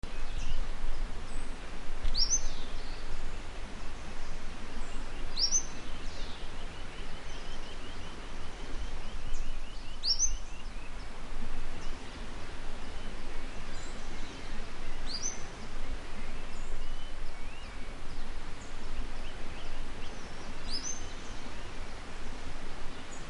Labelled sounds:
Cordilleran Flycatcher (Empidonax occidentalis)
- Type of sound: song
- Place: Ixtlan, Oaxaca, Mexico
- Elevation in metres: 1800
- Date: 2007-05-30 07:15